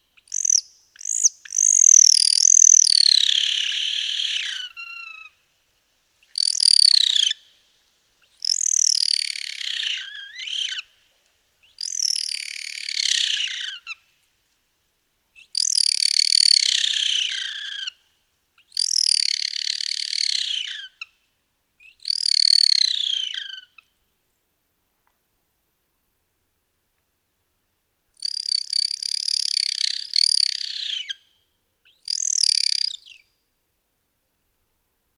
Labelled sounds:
Greater Sooty Owl (Tyto tenebricosa)
- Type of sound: call